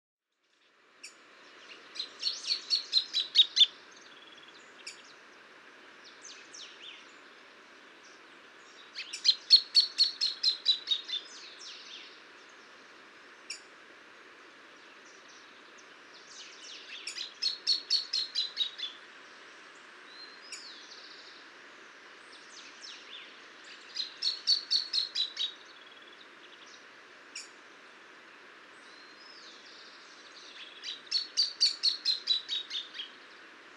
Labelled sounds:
Spot-breasted Thornbird (Phacellodomus maculipectus)
- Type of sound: song
- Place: Potreros de Yala, Jujuy, Argentina
- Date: 2013-10-19 06:00